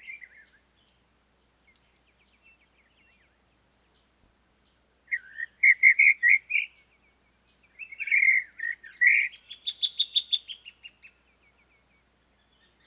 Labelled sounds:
Plain Thornbird (Phacellodomus inornatus)
- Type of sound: song